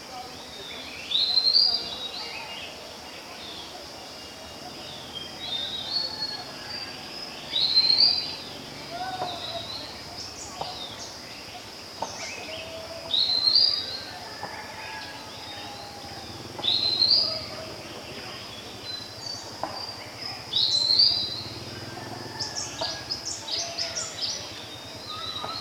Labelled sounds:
Grey-headed Canary-flycatcher (Culicicapa ceylonensis)
- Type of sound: full song